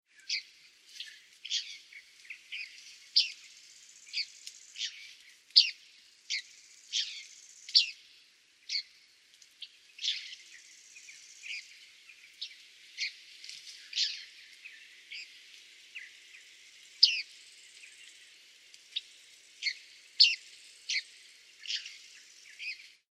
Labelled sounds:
Bearded Reedling (Panurus biarmicus)
- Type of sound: call
- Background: (Achtergrond: Kauw)
- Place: Achterhaven Zeebrugge, West-Vlaanderen, Belgium
- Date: 2007-09-30 11:55